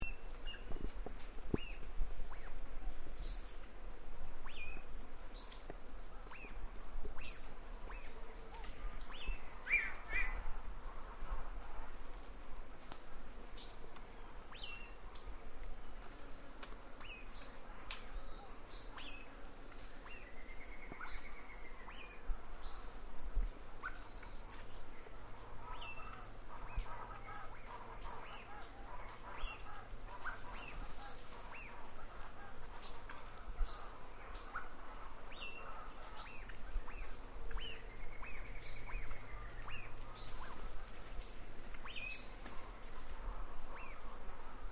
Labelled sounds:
Blue-throated Piping Guan (Pipile cumanensis)
- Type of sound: call
- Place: Brazil Pantanal Wildlife Center, MT, Brazil
- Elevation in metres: 110
- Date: 2011-09-03 08:32